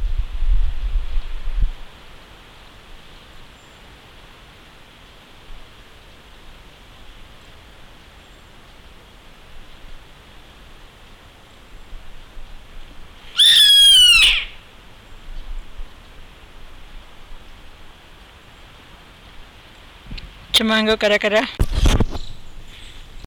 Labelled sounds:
Chimango Caracara (Milvago chimango)
- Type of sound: call